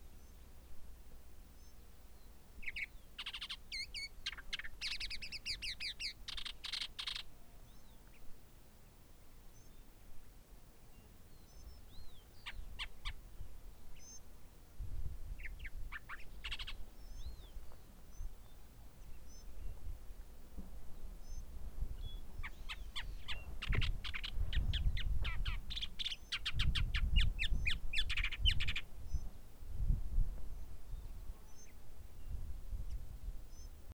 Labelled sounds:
Brown-backed Mockingbird (Mimus dorsalis)
- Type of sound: song